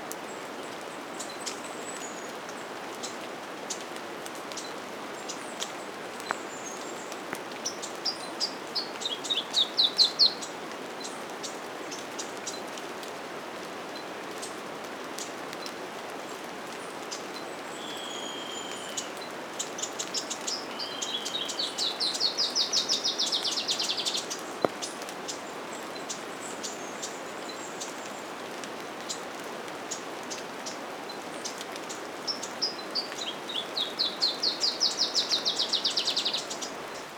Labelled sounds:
Black-crested Warbler (Myiothlypis nigrocristata)
- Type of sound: song